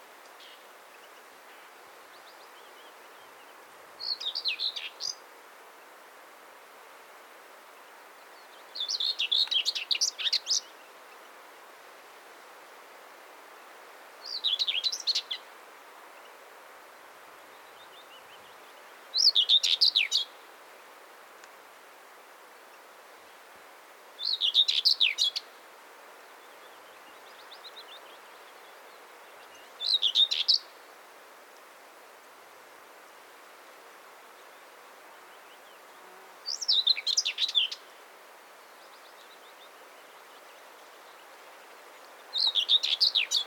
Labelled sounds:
Common Whitethroat (Curruca communis)
- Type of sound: song